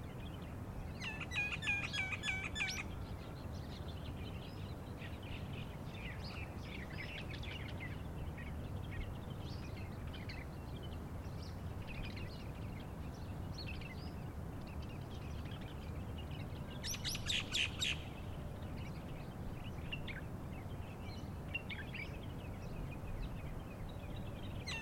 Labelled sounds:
Common Myna (Acridotheres tristis)
- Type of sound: song